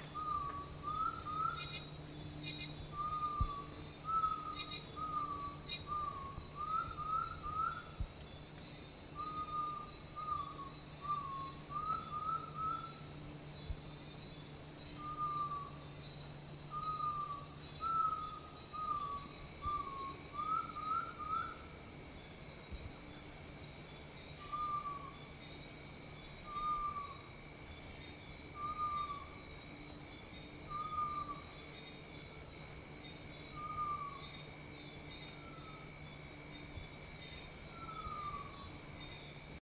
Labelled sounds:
Tawny-faced Quail (Rhynchortyx cinctus)
- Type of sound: song